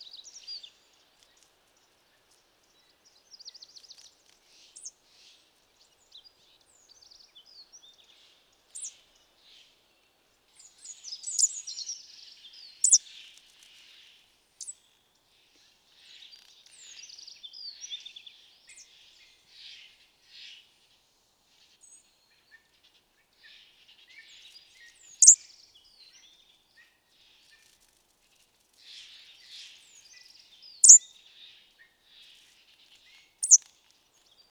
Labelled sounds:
Red Warbler (Cardellina rubra)
- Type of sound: call